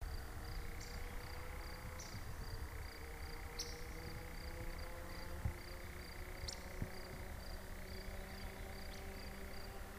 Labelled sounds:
Eurasian Woodcock (Scolopax rusticola)
- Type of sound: flight call
- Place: Gmina Żytno (near Ewina), radomszczański, województwo łódzkie, Poland
- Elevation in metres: 240
- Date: 2019-06-07 21:30